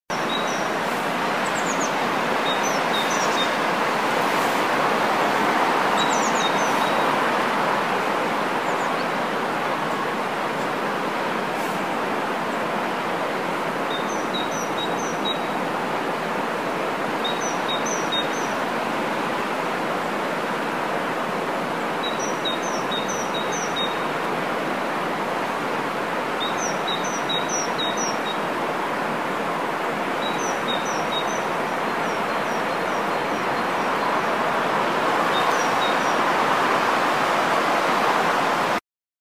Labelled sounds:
Great Tit (Parus major)
- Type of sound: song
- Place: Petrovsky park (near Moskva), Moskva, Moscow, Russian Federation
- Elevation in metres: 170
- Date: 2019-01-05 12:00
- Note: Two males were singing. It was cloudy and the temperature was about minus five degrees